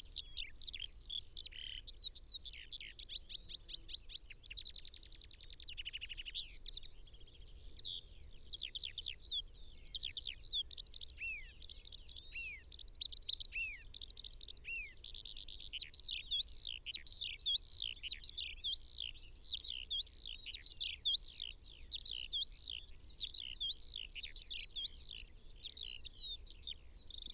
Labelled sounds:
Eurasian Skylark (Alauda arvensis)
- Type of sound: song